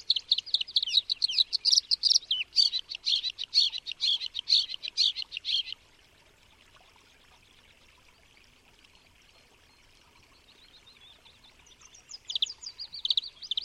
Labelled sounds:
Bluethroat (Luscinia svecica)
- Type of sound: song